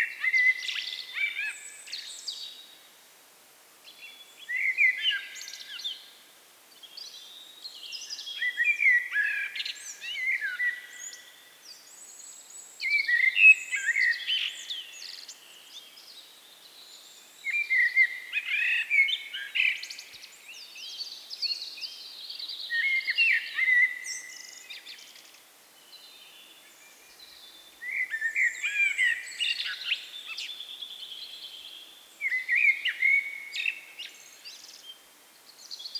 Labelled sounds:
Common Blackbird (Turdus merula)
- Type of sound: song